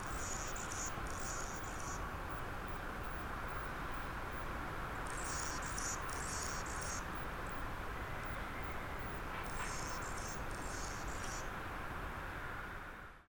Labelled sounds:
Anna's Hummingbird (Calypte anna)
- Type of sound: song